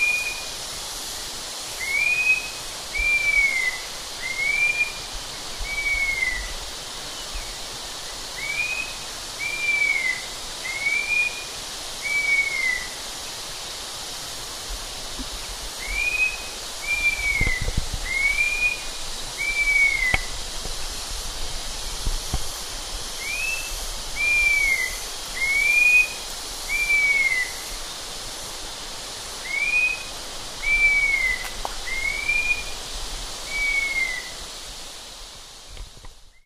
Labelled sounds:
Falcated Wren-Babbler (Ptilocichla falcata)
- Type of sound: song